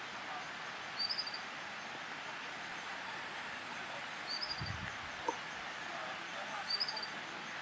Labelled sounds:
Tropical Kingbird (Tyrannus melancholicus)
- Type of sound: song
- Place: Monte Alegre, Comunidade Tinguizal Kalunga, Goiás, Brazil
- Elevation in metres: 460
- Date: 2023-03-23 16:48